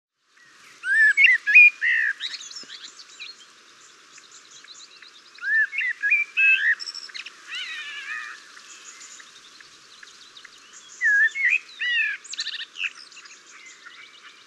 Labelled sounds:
Common Blackbird (Turdus merula)
- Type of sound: song
- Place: Le Chaffaut-Saint-Jurson, Alpes-de-Haute-Provence, Provence-Alpes-Côte d'Azur, France
- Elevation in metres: 550
- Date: 2011-05-21